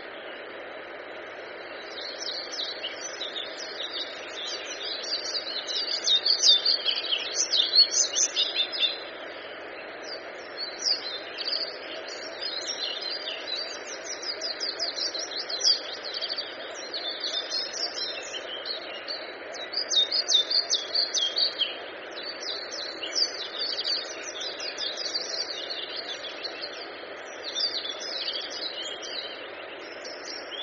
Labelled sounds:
European Pied Flycatcher (Ficedula hypoleuca)
- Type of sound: song